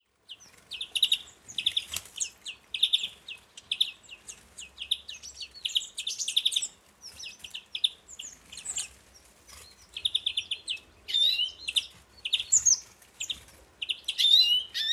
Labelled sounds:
European Greenfinch (Chloris chloris)
- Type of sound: call
- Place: Bådahällan, Umeå Municipality, Västerbotten County, Sweden
- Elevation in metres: 0
- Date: 2023-01-02 11:00